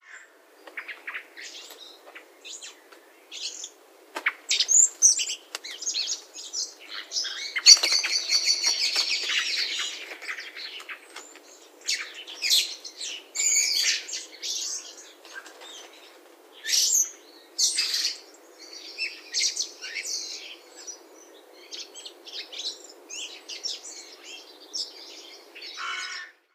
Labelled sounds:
Common Blackbird (Turdus merula)
- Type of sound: call
- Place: Heide-Ruesdorf, Dithmarschen, Schleswig-Holstein, Germany
- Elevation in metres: 7
- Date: 2012-03-04
- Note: in my garden. Two specimens fighting